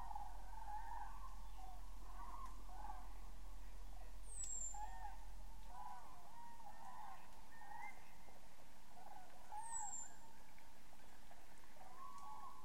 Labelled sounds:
Common Blackbird (Turdus merula)
- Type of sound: alarm call